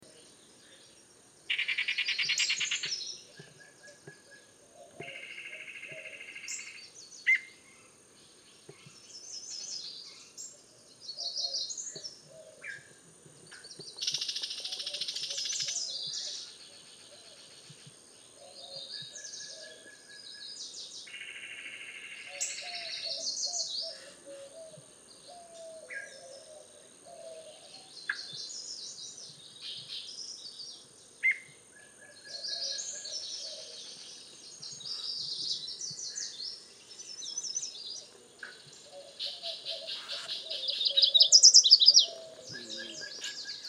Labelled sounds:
Yellow-breasted Chat (Icteria virens)
- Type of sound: call, flight song, song
- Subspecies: auricollis
- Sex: female, male
- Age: adult
- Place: San Bernardino National Wildlife Refuge, Cochise County, Arizona, United States
- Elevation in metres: 1100
- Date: 2020-05-20 08:14
- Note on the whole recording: flight songs with audible wingbeats at 1:03 and 1:14 from No 2; audible wingbeats by No 1 in a steep dive after 0:13; two birds, same as in prior recordings; after 1:20 (interval shortened by 47 seconds to remove partial annotation), bird No 1 singing from 15 m up in a cottonwood; meanwhile, two probable females that had been bathing in the creek interacted with little, quiet rasps after 0:39 and 0:55